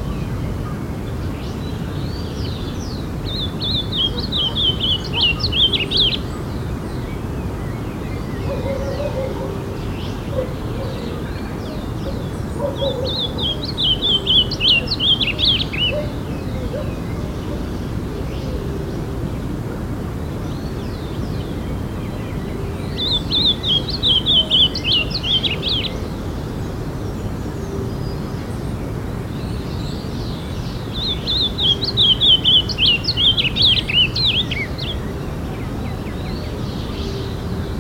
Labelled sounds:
Ultramarine Grosbeak (Cyanoloxia brissonii)
- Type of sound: song